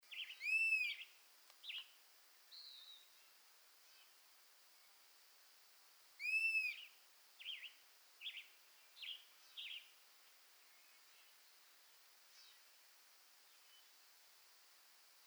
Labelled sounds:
Dusky-capped Flycatcher (Myiarchus tuberculifer)
- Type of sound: call
- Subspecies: olivascens
- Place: Cave Creek Canyon, Middle Fork, Chiricahua Mountains, Cochise County, Arizona, United States
- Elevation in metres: 1700
- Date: 2012-06-21 08:19